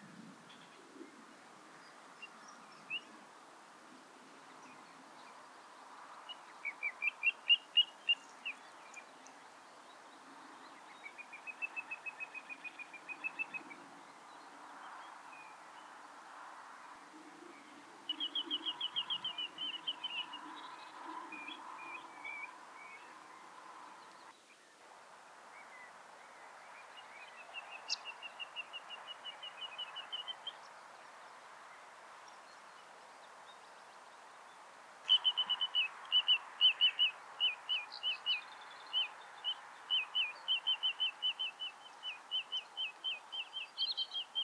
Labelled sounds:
Little Ringed Plover (Charadrius dubius)